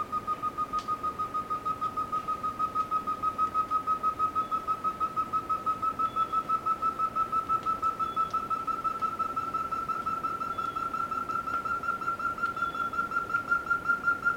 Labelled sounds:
Schwartz's Antthrush (Chamaeza turdina)
- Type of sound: song